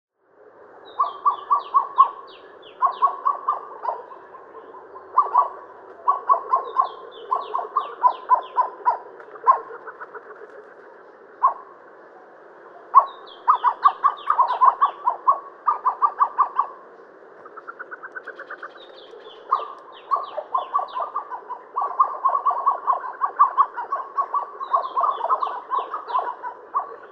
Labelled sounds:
Western Plantain-eater (Crinifer piscator)
- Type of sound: call
- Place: Kombo Central, West Coast Region, Gambia
- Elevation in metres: 20
- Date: 2018-06-17 09:45